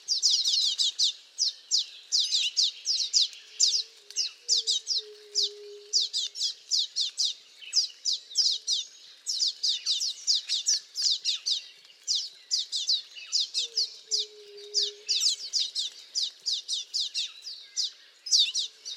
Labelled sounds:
Black-headed Siskin (Spinus notatus)
- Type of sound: call